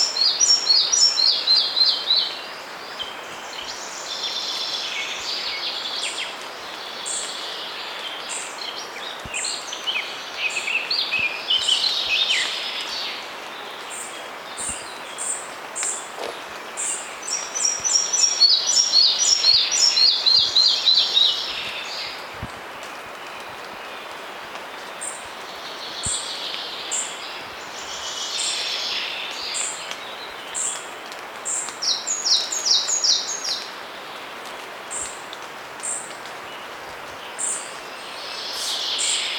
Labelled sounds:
Red-breasted Flycatcher (Ficedula parva)
- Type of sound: song